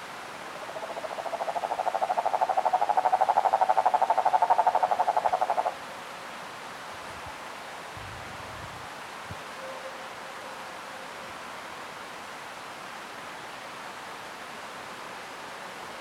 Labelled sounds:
Long-tufted Screech Owl (Megascops sanctaecatarinae)
- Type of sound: song